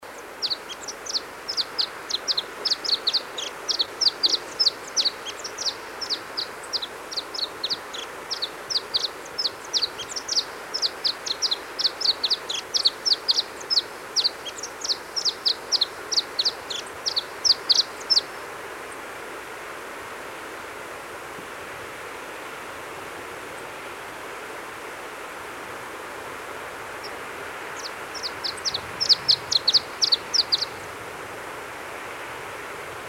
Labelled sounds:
Glossy Flowerpiercer (Diglossa lafresnayii)
- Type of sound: song
- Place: Zamora-Chinchipe: páramo of Cordillera Las Lagunillas, Ecuador
- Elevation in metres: 3250
- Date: 2004-11-17 06:40